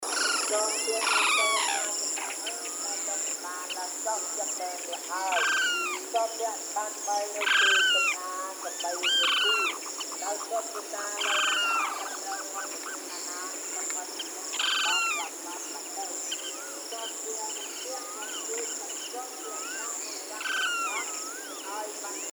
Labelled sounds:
Sarus Crane (Antigone antigone)
- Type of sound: call
- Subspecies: sharpii
- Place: Ang Trapeang Thmaw, Cambodia
- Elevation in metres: 20
- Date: 2013-03-14 07:10
- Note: This track has been filtered because of disturbance [The correct English spelling for this site might be Ang Tropeang Thmor]